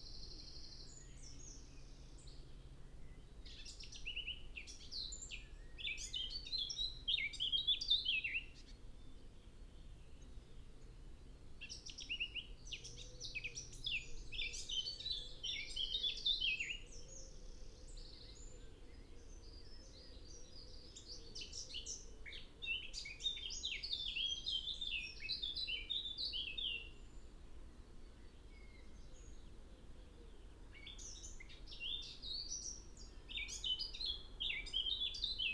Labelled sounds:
Eurasian Blackcap (Sylvia atricapilla)
- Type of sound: song